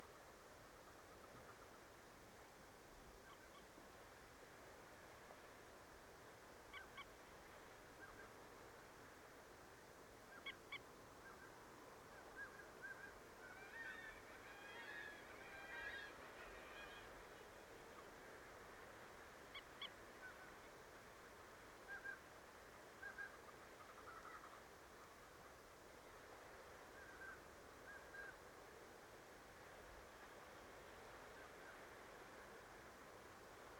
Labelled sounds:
Common Moorhen (Gallinula chloropus)
- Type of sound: nocturnal flight call
- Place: Wicklow, County Wicklow, Ireland
- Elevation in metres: 0
- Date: 2022-05-01 00:00